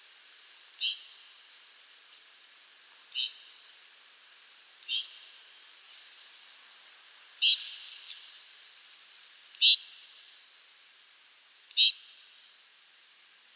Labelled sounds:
Hooded Oriole (Icterus cucullatus)
- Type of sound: call